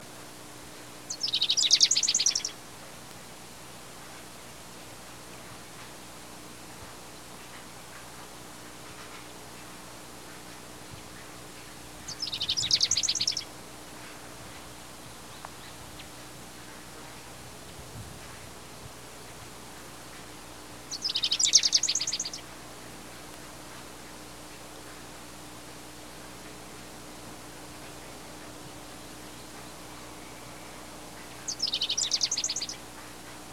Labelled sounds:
Rufous-crowned Sparrow (Aimophila ruficeps)
- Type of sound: song
- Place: Cola de Caballo area, Nuevo Leon, Mexico
- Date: 2000-05-29 10:00
- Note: ID certainty 100%. (Archiv. tape 101 side A track 48 seq. A)